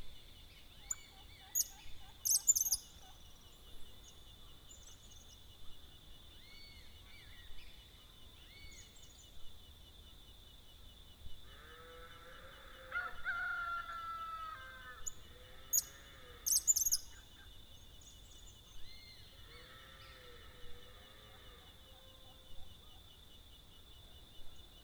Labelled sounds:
Cattle Tyrant (Machetornis rixosa)
- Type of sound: song